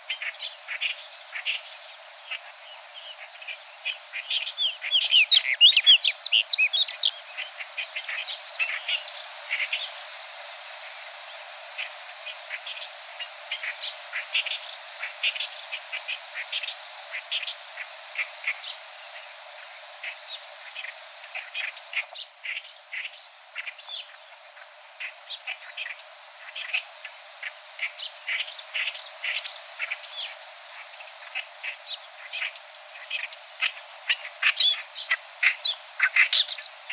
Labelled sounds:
Clamorous Reed Warbler (Acrocephalus stentoreus)
- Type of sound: song